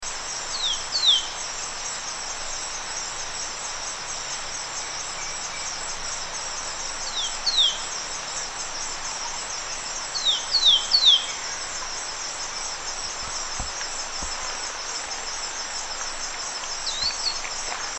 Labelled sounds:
Golden-breasted Bunting (Emberiza flaviventris)
- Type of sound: call
- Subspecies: kalaharica
- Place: Dzalamyama, near Forest Lodge, Central Region, Malawi
- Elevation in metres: 1200
- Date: 2015-11-26 18:52